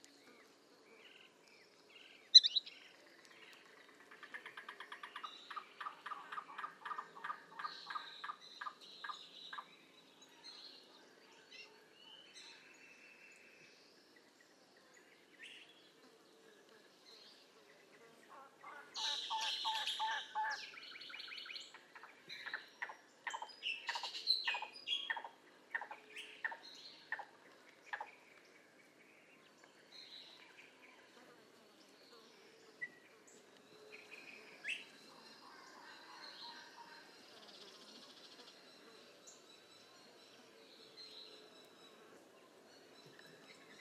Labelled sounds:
Thick-billed Kingbird (Tyrannus crassirostris)
- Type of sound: call